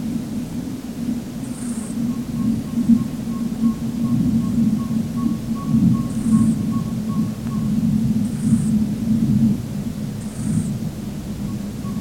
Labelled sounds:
Northern Saw-whet Owl (Aegolius acadicus)